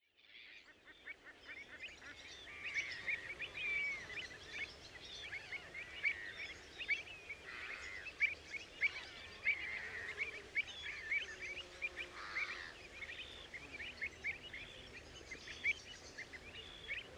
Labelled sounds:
Pied Avocet (Recurvirostra avosetta)
- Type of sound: call, flight call
- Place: Sint Jacobiparochie, Waadhoeke, Friesland, Netherlands
- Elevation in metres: 0
- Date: 2022-09-11 9:15